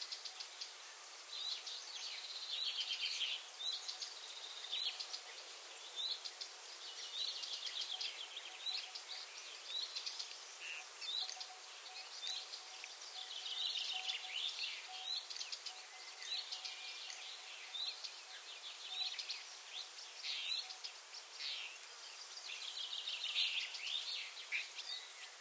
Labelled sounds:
Common Redstart (Phoenicurus phoenicurus)